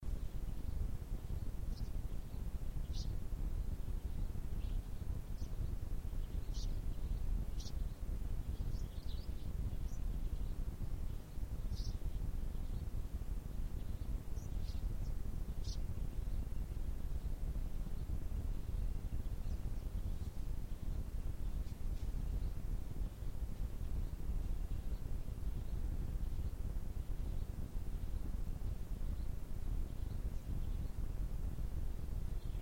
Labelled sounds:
Speckle-fronted Weaver (Sporopipes frontalis)
- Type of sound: call
- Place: Mara Siria Camp, Mara Triangle, Kenya
- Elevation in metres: 1800
- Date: 2014-10-24 08:00
- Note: Flock of around 10 birds making contact call